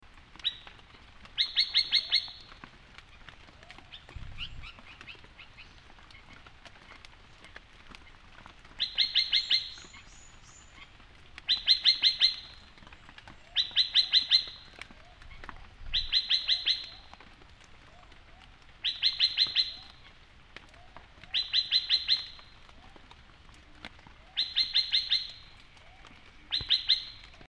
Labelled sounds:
Australian Logrunner (Orthonyx temminckii)
- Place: Upper Horseshoe Creek, Kyogle Council, New South Wales, Australia
- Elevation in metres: 1000
- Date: 2020-03-28 07:00
- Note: cloudy morning light rain 14C cool temperate RF